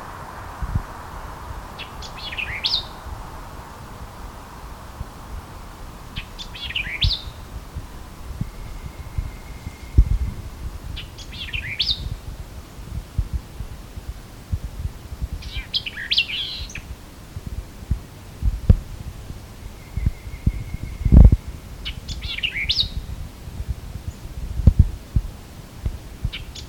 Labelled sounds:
White-eyed Vireo (Vireo griseus)
- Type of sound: song